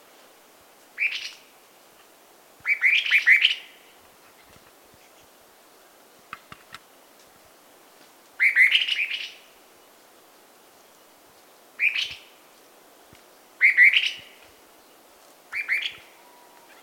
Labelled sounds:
Streak-breasted Scimitar Babbler (Pomatorhinus ruficollis)
- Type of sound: call